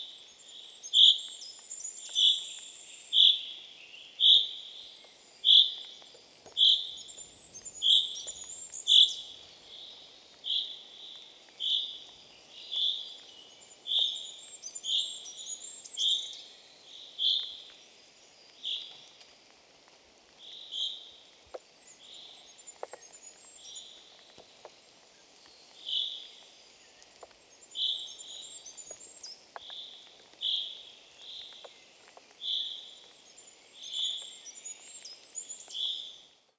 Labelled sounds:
Common Chaffinch (Fringilla coelebs)
- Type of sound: rain call